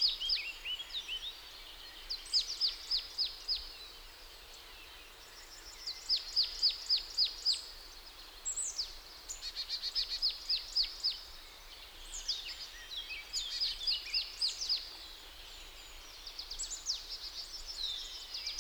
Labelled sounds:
Marsh Tit (Poecile palustris)